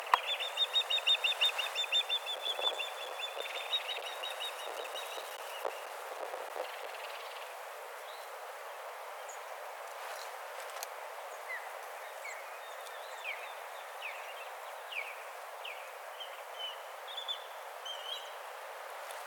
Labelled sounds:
Western Osprey (Pandion haliaetus)
- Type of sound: call
- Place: Sandy Hook, Monmouth Co., NJ, United States
- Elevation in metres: 0
- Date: 2021-04-23 07:30
- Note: Breeding area